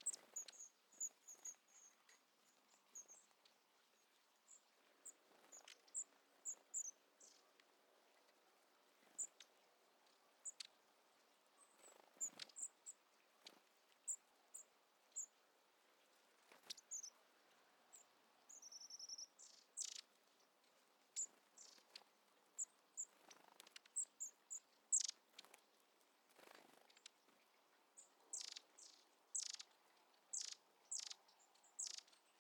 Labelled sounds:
Long-tailed Tit (Aegithalos caudatus)